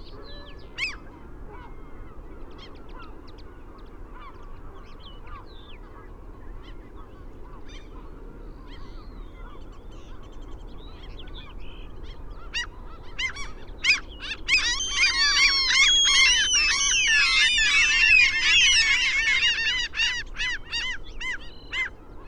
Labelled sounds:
Common Gull (Larus canus)